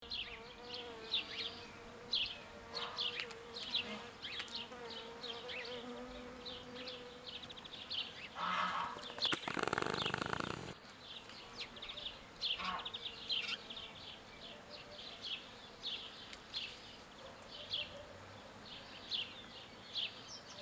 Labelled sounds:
House Sparrow (Passer domesticus)
- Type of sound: song
- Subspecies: domesticus
- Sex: male
- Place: Toky, Pidvolochys'kyi district, Ternopil's'ka oblast, Ukraine
- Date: 2020-05-09 12:59